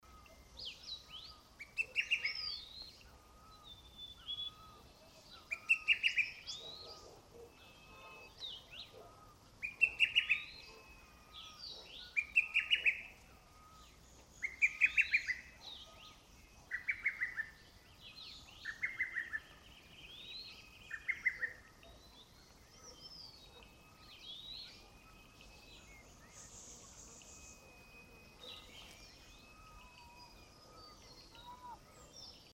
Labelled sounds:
Lesser Cuckoo (Cuculus poliocephalus)
- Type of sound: call, song
- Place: Algarah, Darjeeling, West Bengal, India
- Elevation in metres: 1900
- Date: 2017-05-14 07:39